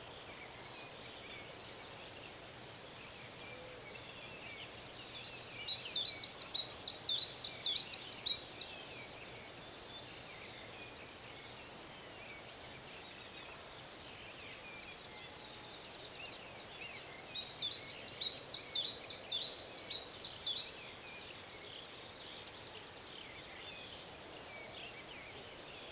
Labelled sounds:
Common Chiffchaff (Phylloscopus collybita)
- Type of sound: song